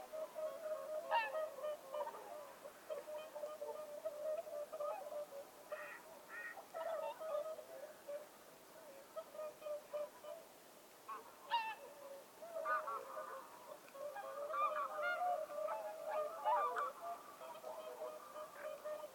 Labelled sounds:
Whooper Swan (Cygnus cygnus)
- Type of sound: alarm call, call
- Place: Gmina Przemków (near Przemków), polkowicki, Województwo dolnośląskie, Poland
- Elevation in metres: 130
- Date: 2019-12-22 16:20
- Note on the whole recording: fish pond, c.a. 100 birds on the water